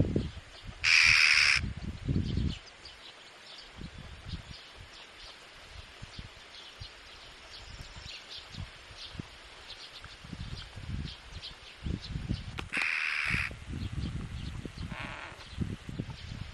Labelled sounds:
Western Jackdaw (Coloeus monedula)
- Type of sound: call